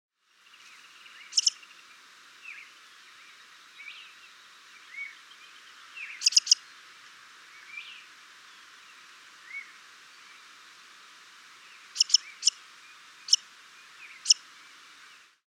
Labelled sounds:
Scimitar-billed Woodcreeper (Drymornis bridgesii)
- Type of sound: call
- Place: Miramar west side, Córdoba, Argentina
- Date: 2013-10-28 08:00